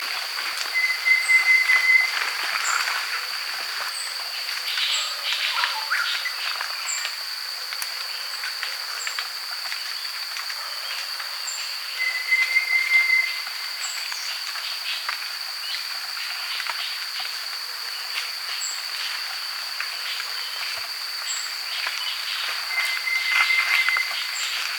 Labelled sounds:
Rufous-capped Babbler (Cyanoderma ruficeps)
- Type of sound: song
- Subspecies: goodsoni
- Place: Jianfengling, Hainan Sheng, China
- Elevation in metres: 900
- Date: 2018-12-07 07:30